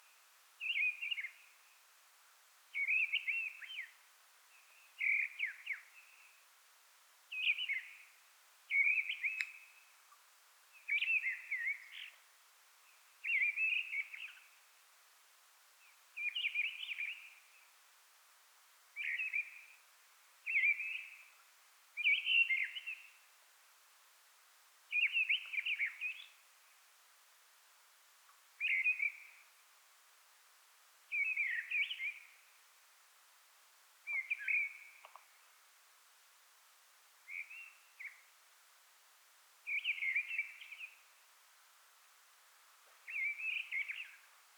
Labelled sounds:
Mistle Thrush (Turdus viscivorus)
- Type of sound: song
- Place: Stołowe Mountains National Park, Sudeten, Poland
- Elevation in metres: 700
- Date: 2021-03-01 16:30